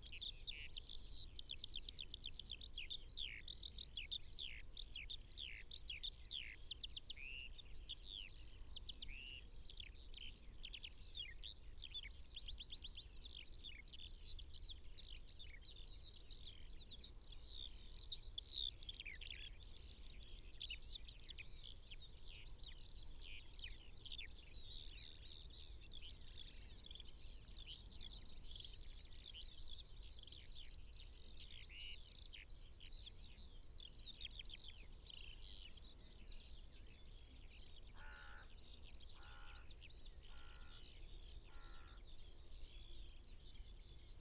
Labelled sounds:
Eurasian Skylark (Alauda arvensis)
- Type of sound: song